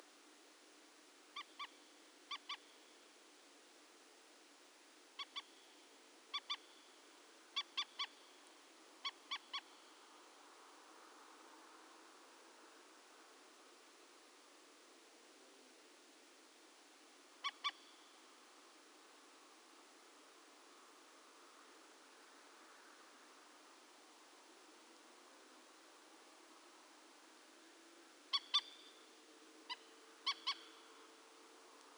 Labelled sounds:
Common Moorhen (Gallinula chloropus)
- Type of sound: nocturnal flight call
- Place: Réserve du GONm (near Saint-Sylvain), Calvados, Normandy, France
- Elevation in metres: 60
- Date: 2024-04-12 00:48